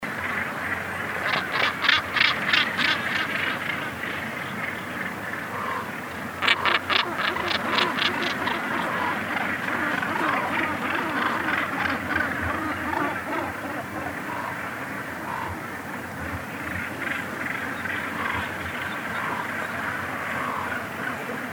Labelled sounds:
Northern Gannet (Morus bassanus)
- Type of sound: call
- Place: Parc national de l'Île-Bonaventure-et-du-Rocher-Percé, Percé, Québec, Canada
- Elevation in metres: 100
- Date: 2018-06-29 12:44
- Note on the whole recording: Colony